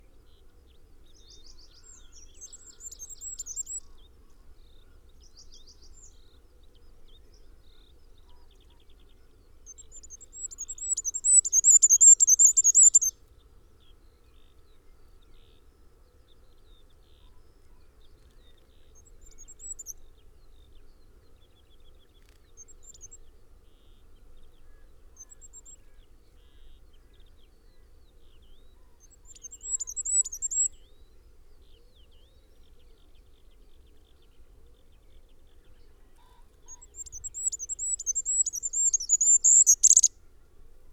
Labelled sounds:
Goldcrest (Regulus regulus)
- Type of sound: call, song
- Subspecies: regulus
- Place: Ryedale District (near Helperthorpe), North Yorkshire, England, United Kingdom
- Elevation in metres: 80
- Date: 2015-04-06 06:05
- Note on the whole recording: Goldcrest song ... not filtered ... parabolic ... background noise